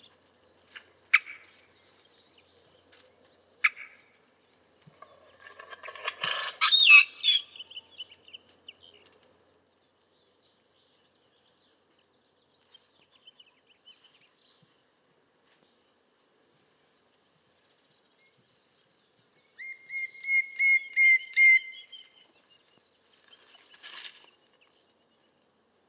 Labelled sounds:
Great-tailed Grackle (Quiscalus mexicanus)